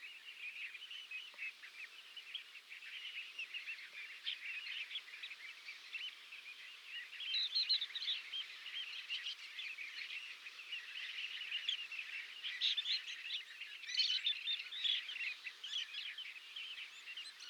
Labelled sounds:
Dunlin (Calidris alpina)
- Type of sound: call